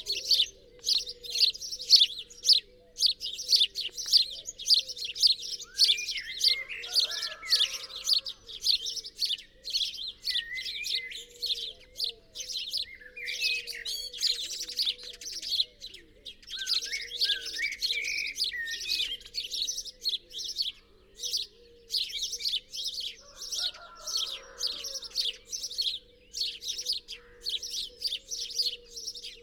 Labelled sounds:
House Sparrow (Passer domesticus)
- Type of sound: call